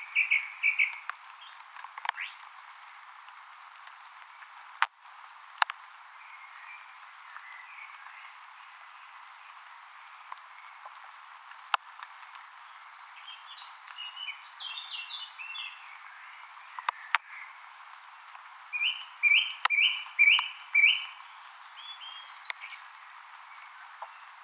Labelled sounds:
Song Thrush (Turdus philomelos)
- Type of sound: song